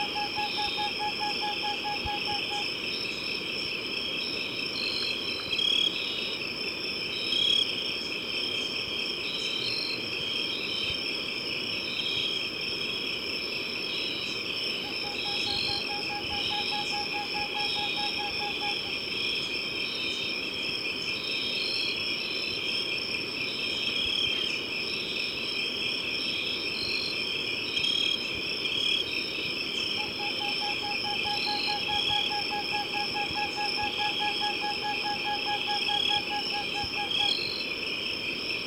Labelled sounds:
Rufescent Screech Owl (Megascops ingens)
- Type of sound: song